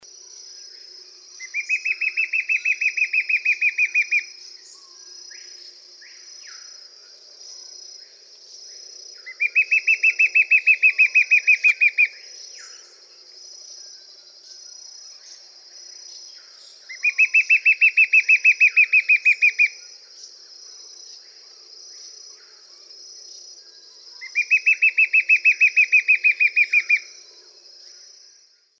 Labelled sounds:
Western Fire-eye (Pyriglena maura)
- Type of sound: song
- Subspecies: maura
- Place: Vila Bela da Santíssima Trindade, MG. Fazenda Boa Esperança, Brazil
- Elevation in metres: 200
- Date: 2003-03-23 06:20
- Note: Dry semideciduous forest. After playback